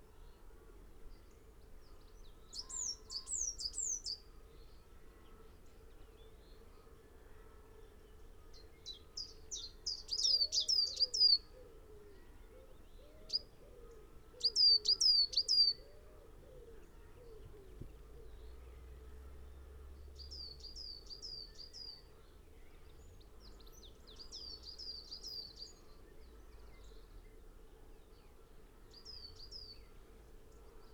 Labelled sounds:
Common Chiffchaff (Phylloscopus collybita)
- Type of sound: song